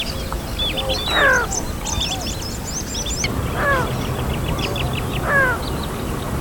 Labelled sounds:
Asian Dowitcher (Limnodromus semipalmatus)
- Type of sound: call
- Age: adult
- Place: Tempasuk paddyfields, Kota Belud, Sabah, Borneo, Malaysia
- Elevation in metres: 10
- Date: 2021-11-06 15:50